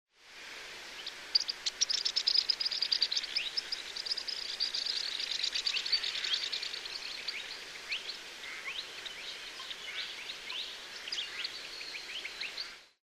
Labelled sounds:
Black-fronted Dotterel (Elseyornis melanops)
- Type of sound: call
- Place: Bells Swamp, Victoria, Australia
- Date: 2023-10-14 12:00